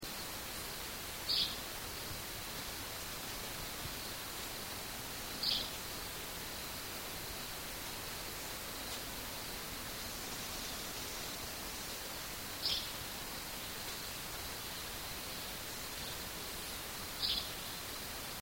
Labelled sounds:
Yellow-bellied Flycatcher (Empidonax flaviventris)
- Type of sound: song
- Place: Volcan Lakes, Chiriqui province, Panama
- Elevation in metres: 1300
- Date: 2011-09-26 10:30